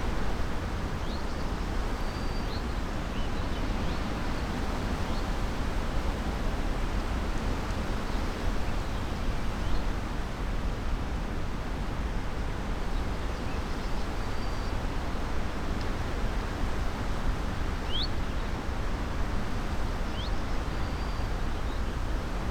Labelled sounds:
Common Chiffchaff (Phylloscopus collybita)